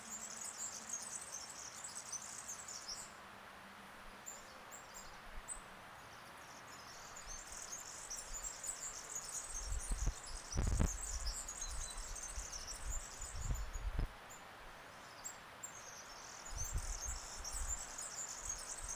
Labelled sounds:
European Serin (Serinus serinus)
- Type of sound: song
- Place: El Barcelonès (near Barcelona), Barcelona, Catalunya, Spain
- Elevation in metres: 160
- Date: 2017-02-17 17:00